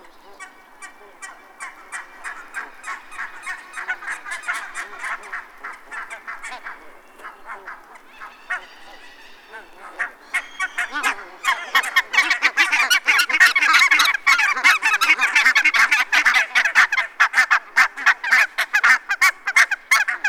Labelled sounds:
Barnacle Goose (Branta leucopsis)
- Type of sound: Flock of Barnacle geese feeding in the park